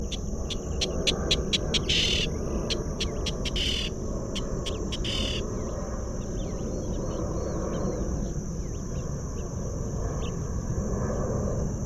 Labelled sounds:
Aztec Rail (Rallus tenuirostris)
- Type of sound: song
- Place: Nabor Carillo, Estado de México, Mexico
- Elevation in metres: 2200
- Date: 2016-06-11 11:00